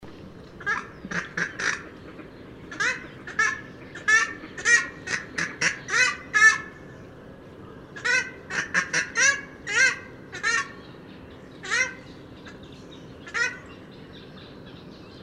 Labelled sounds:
Western Swamphen (Porphyrio porphyrio)
- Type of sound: call
- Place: Estany d'Ivars-Vilasana, El Pla d'Urgell, Catalunya, Spain
- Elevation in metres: 240
- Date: 2019-10-26 09:30